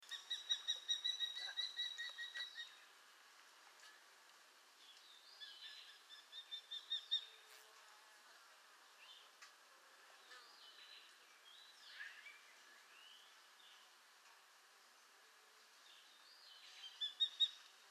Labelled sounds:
Bat Falcon (Falco rufigularis)
- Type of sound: call
- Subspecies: petoensis
- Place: Tecuitata (pueblo), Nayarit, Mexico
- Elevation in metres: 500
- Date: 2019-04-27 11:24
- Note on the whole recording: interval shortened at 0:38; two birds involved; eventually seen, but after the calling had ended